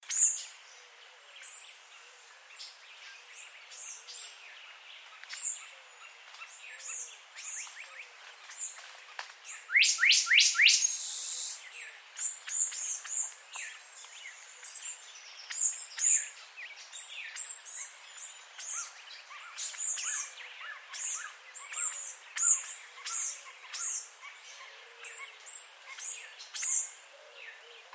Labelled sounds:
Puerto Rican Bullfinch (Melopyrrha portoricensis)
- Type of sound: call
- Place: Bosque Estatal Maricao, Puerto Rico
- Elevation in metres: 800
- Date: 2016-03-13 08:00